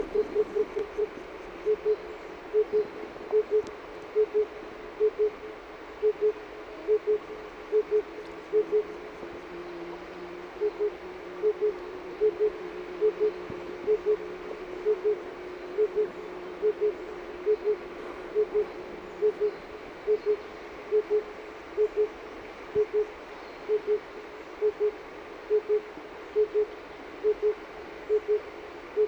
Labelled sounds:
Oriental Cuckoo (Cuculus optatus)
- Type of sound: song
- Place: Bol'shaya Rechka, Irkutsky District, Irkutskaya oblast', Russian Federation
- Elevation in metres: 460
- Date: 2019-06-18 11:00